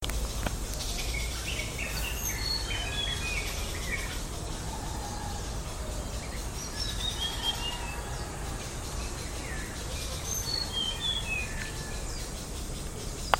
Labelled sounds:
Mangrove Blue Flycatcher (Cyornis rufigastra)
- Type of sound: song
- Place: La Mesa Eco Park Quezon City, Philippines
- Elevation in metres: 100
- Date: 2014-03-17 10:00